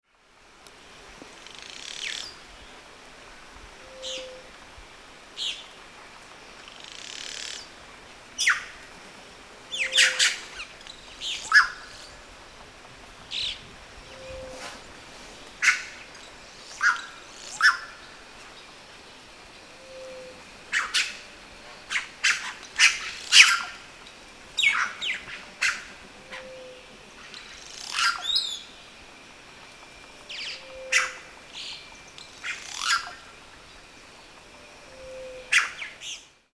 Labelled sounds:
Red-rumped Cacique (Cacicus haemorrhous)
- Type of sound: call, song
- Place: Saint-Georges, savane-roche N2, French Guiana
- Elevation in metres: 70
- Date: 2011-09-19